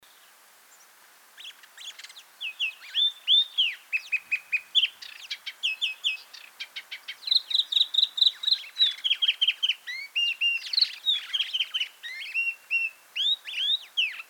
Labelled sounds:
Chestnut-vented Warbler (Curruca subcoerulea)
- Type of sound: song
- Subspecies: subcoerulea
- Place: Tankwa River, Tankwa Karoo NP, Breede River DC, Cape Winelands, Western Cape, South Africa
- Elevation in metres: 380
- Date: 2019-10-23 08:08